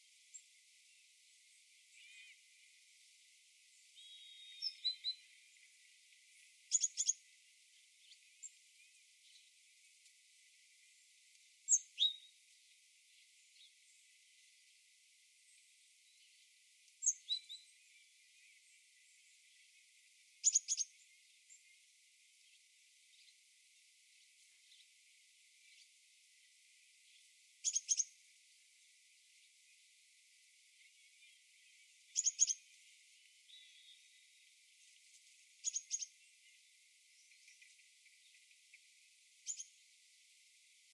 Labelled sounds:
Great Tit (Parus major)
- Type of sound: call